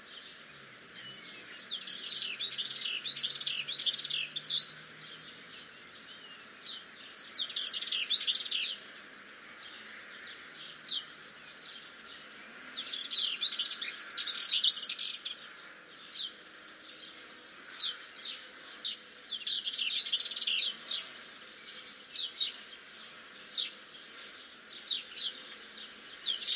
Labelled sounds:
Sardinian Warbler (Curruca melanocephala)
- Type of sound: song
- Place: Gerani, Chania, Crete, Greece
- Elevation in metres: 5
- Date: 2013-05-07 07:00
- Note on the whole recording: Telinga PIP Stereo H4n